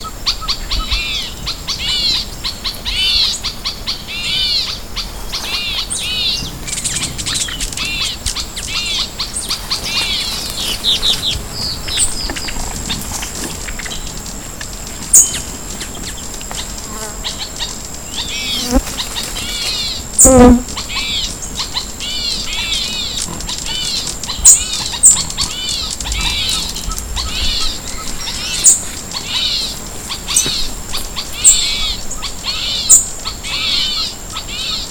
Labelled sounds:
Ferruginous Pygmy Owl (Glaucidium brasilianum)
- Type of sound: song
- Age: adult
- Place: Parque Estadual de Terra Ronca, Brazil
- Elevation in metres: 650
- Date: 2023-05-10 09:00